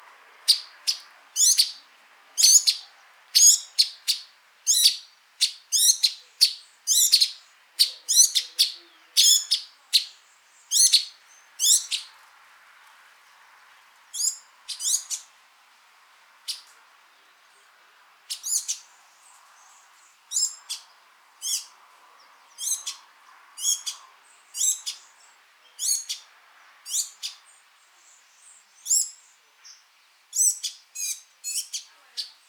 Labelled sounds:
Silver-beaked Tanager (Ramphocelus carbo)
- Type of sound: begging call, call
- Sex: female
- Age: juvenile
- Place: Brotas, Brotas, São Paulo, Brazil
- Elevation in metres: 650
- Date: 2019-04-21 08:30
- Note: An adult female and a juvenil calling for food